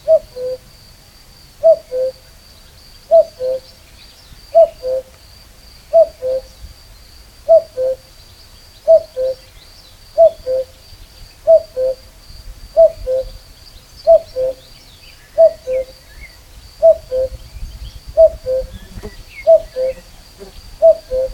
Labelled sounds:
Common Cuckoo (Cuculus canorus)
- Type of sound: song